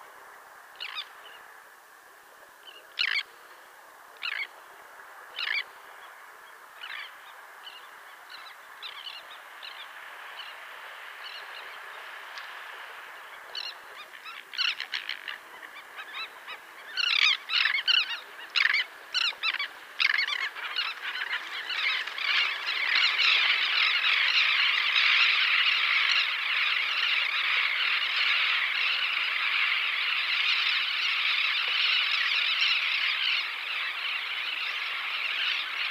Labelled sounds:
Elegant Tern (Thalasseus elegans)
- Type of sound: call